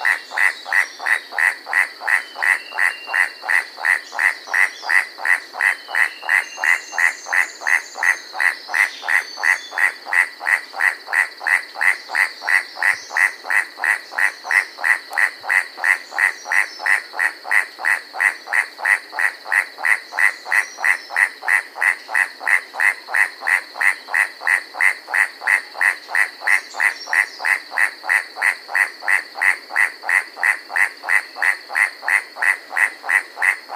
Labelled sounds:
White-striped Forest Rail (Rallicula leucospila)
- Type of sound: song